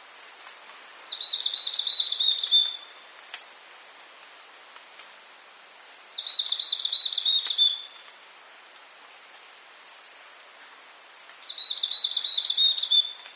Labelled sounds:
Ferruginous-backed Antbird (Myrmoderus ferrugineus)
- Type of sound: song